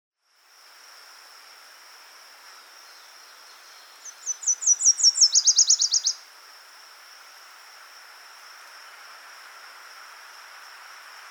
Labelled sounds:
Nashville Warbler (Leiothlypis ruficapilla)
- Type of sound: song
- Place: South Branch Township (near Grayling), Crawford County, Michigan, United States
- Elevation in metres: 400
- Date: 2017-06-04 10:30
- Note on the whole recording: Natural song from an unseen bird about 6m up in jack pine in older pine woodland